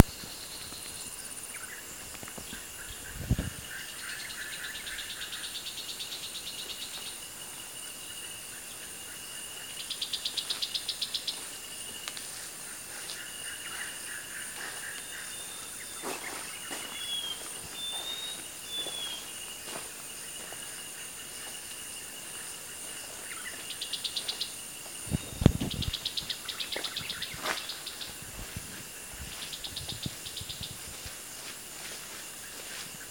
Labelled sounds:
Little Grey Greenbul (Eurillas gracilis)
- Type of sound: call
- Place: Nsuta, Ghana
- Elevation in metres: 60
- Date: 2021-11-07 09:00